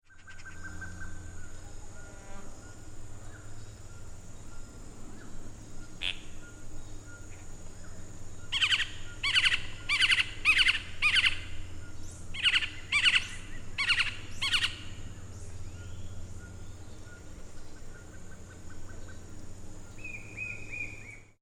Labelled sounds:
Yellow-tufted Woodpecker (Melanerpes cruentatus)
- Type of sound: call
- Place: La Simplicite, Oost, Para, Suriname
- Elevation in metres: 20
- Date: 2014-03-08 09:00